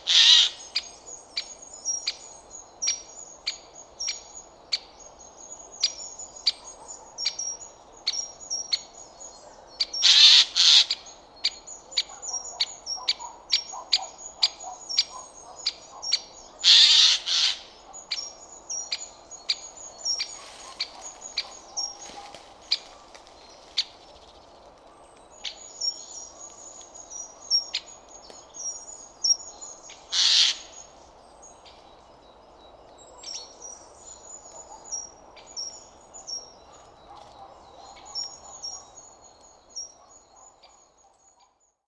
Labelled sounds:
Great Spotted Woodpecker (Dendrocopos major)